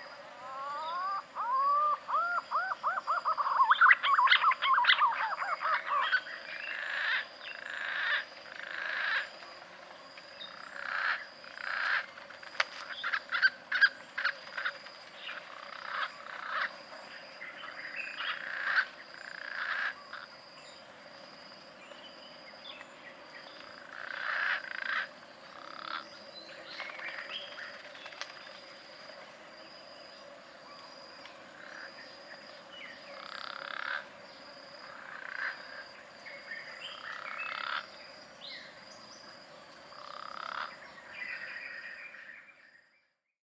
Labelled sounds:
Pink-necked Green Pigeon (Treron vernans)